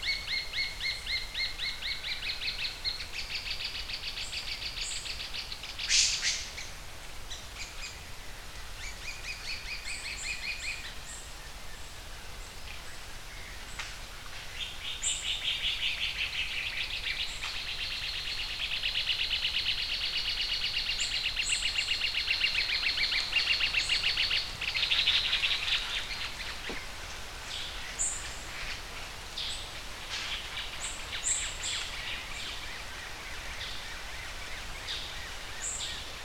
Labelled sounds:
Planalto Woodcreeper (Dendrocolaptes platyrostris)